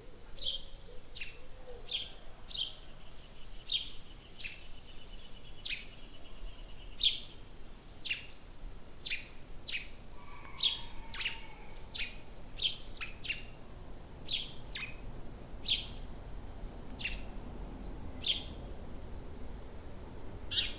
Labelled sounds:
House Sparrow (Passer domesticus)
- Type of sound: call